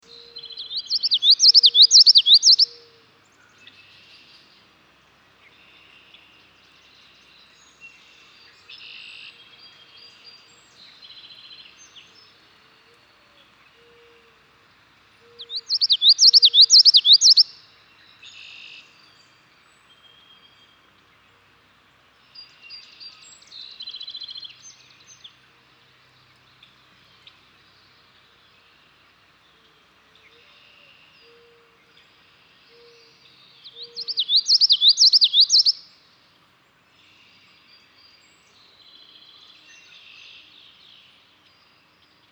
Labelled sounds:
Common Yellowthroat (Geothlypis trichas)
- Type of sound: song
- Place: Beaver Brook Great Meadow, Hollis, Hillsborough County, New Hampshire, United States
- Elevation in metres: 60
- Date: 2020-05-15 10:30